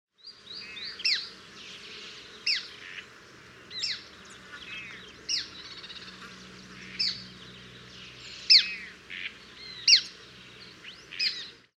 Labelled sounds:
Chaco Earthcreeper (Tarphonomus certhioides)
- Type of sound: call
- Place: San Jose de las Salinas, Córdoba, Argentina
- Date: 2013-10-11 06:30